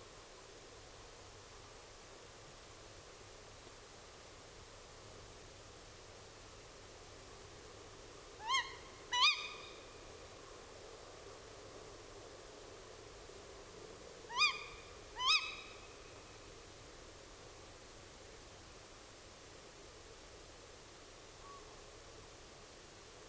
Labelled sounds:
Tawny Owl (Strix aluco)
- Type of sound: duet